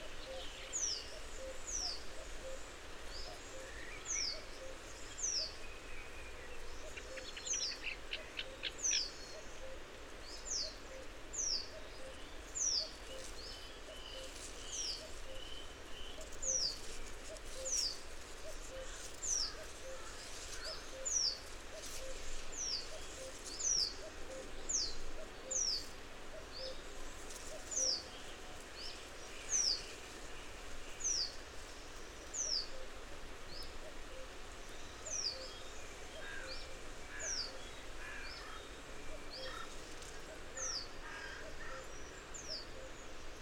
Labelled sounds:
Common Reed Bunting (Emberiza schoeniclus)